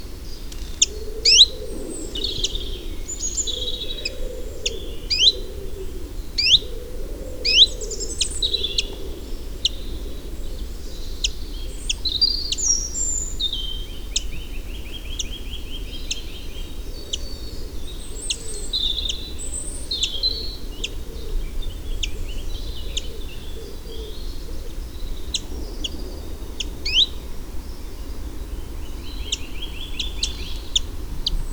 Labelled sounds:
Common Chiffchaff (Phylloscopus collybita)
- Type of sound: call
- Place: Saint-Léger-en-Yvelines, Yvelines, Île-de-France, France
- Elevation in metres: 150
- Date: 2010-04-17 10:00
- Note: Breeding calls